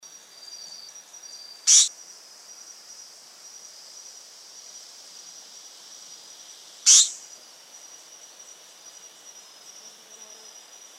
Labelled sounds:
Black-cheeked Gnateater (Conopophaga melanops)
- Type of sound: call
- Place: Estação Ecológica de Murici, Murici, Alagoas, Brazil
- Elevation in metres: 600
- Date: 2017-11-02 17:10
- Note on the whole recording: DCB 741-4A